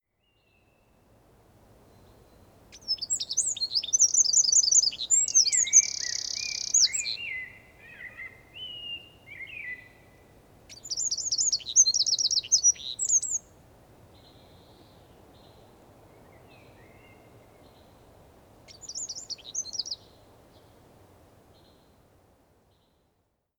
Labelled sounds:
Eurasian Wren (Troglodytes troglodytes)
- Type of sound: song
- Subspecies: kabylorum
- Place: Forêt du Remel, Menzel Jemil, Gouvernorat de Bizerte, Tunisia
- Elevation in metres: 30
- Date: 2015-05-11 18:30